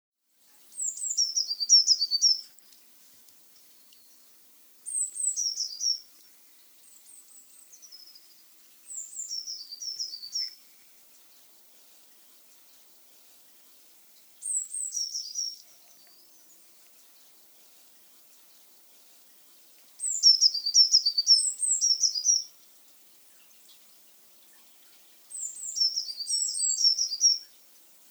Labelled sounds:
Eurasian Blue Tit (Cyanistes caeruleus)
- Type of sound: song
- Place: Stange, Hedmark, Norway
- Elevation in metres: 150
- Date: 2019-02-03 10:08